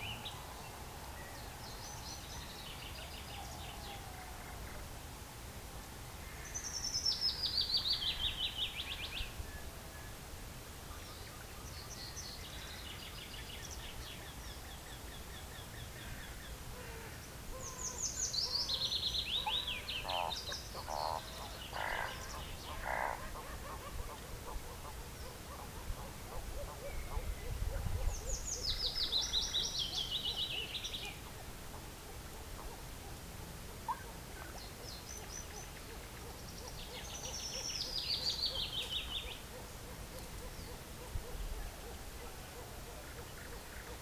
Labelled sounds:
Willow Warbler (Phylloscopus trochilus)
- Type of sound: song